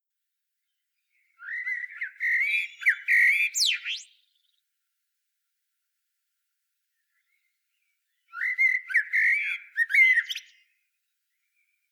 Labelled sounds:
Common Blackbird (Turdus merula)
- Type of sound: song
- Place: Essen-Werden, Ruhrgebiet, Nordrhein-Westfalen, Germany
- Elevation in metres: 90
- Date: 2017-02-18 06:24